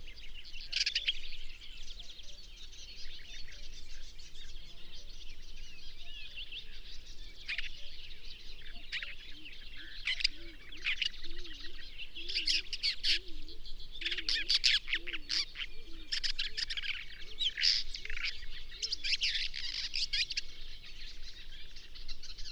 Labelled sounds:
Woodchat Shrike (Lanius senator)
- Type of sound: song